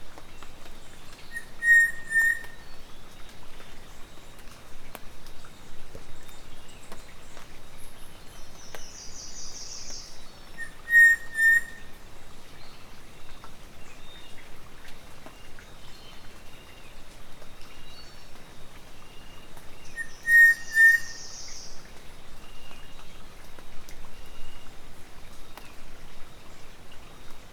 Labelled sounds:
Yellow-breasted Antpitta (Grallaria flavotincta)
- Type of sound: song